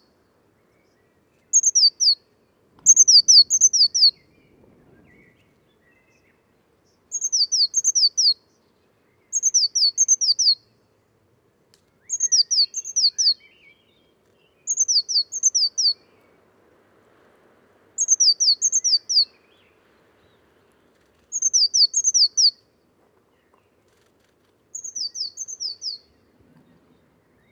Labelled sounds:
Eurasian Blue Tit (Cyanistes caeruleus)